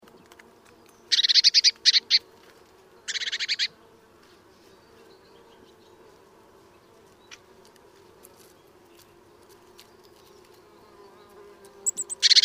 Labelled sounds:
Eurasian Blue Tit (Cyanistes caeruleus)
- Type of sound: call
- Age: adult
- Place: Embassament d'Utxesa-Secà, Segrià, Catalunya, Spain
- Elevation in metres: 150
- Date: 2020-08-27 10:00
- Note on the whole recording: calls and wing beats